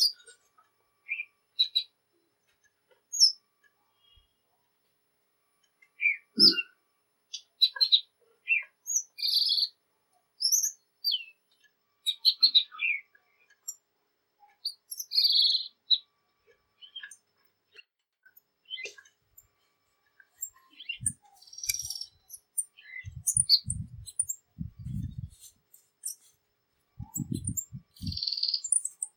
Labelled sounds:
Thick-billed Euphonia (Euphonia laniirostris)